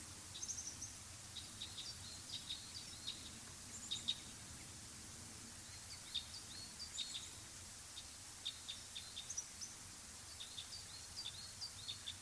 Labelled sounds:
Coal Tit (Periparus ater)